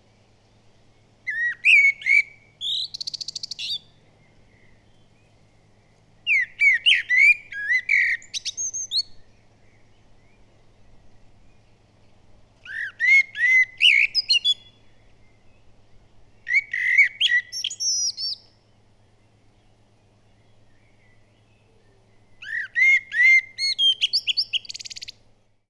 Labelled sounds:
Common Blackbird (Turdus merula)
- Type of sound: song